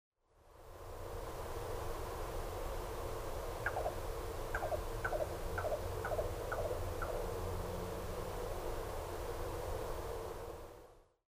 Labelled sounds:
Yellow-billed Cuckoo (Coccyzus americanus)
- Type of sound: flight call
- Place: Elkins Park, PA, United States
- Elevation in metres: 60
- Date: 2013-05-17 02:32
- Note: nocturnal call